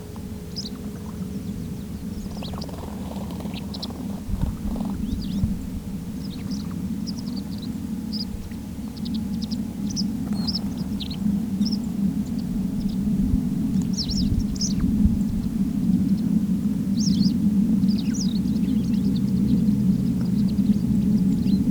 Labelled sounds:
White Wagtail (Motacilla alba)